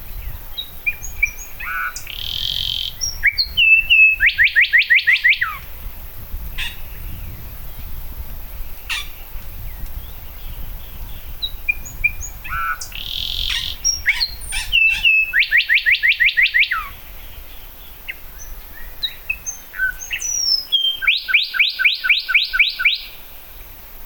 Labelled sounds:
Banded Wren (Thryophilus pleurostictus)